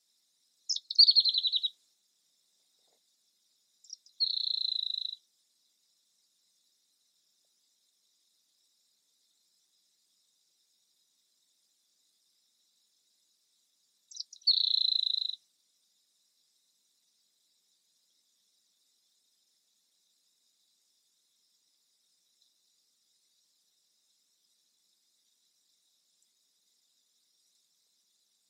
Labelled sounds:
Streaked Scrub Warbler (Scotocerca inquieta)